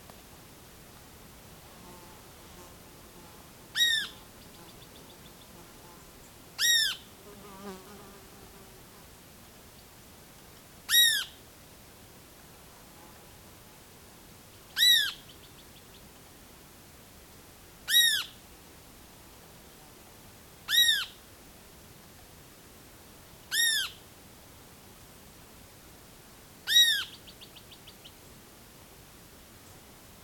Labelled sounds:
Ocellated Tapaculo (Acropternis orthonyx)
- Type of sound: call